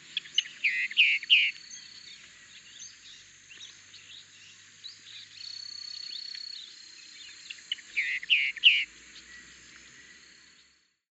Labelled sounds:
African Yellow Warbler (Iduna natalensis)
- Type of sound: song